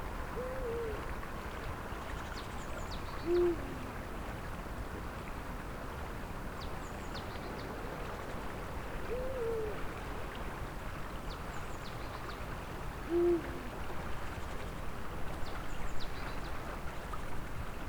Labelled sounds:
Eurasian Eagle-Owl (Bubo bubo)
- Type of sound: song